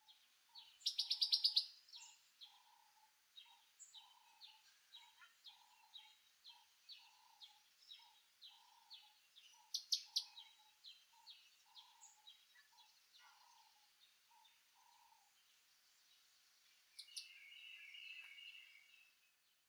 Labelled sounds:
Bob-tailed Weaver (Brachycope anomala)
- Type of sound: call
- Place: Nsele, Kinshasa, Congo (Democratic Republic)
- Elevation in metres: 280
- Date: 2016-05-28 06:00